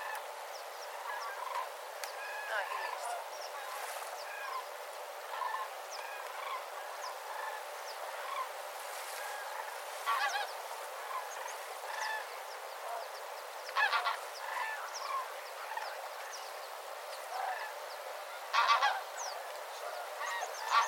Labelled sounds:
Common Crane (Grus grus)
- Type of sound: flight call